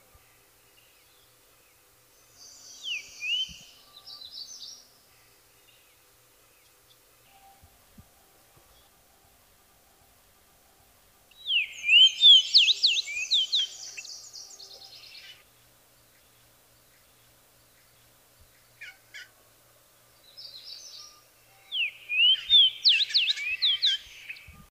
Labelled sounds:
Red Fox Sparrow (Passerella iliaca)
- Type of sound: song